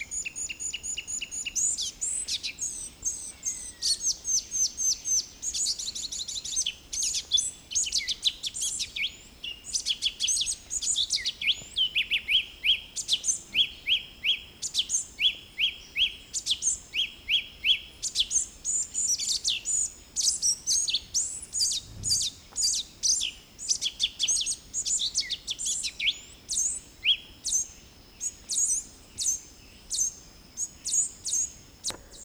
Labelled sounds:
Ochre-breasted Tanager (Chlorothraupis stolzmanni)
- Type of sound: song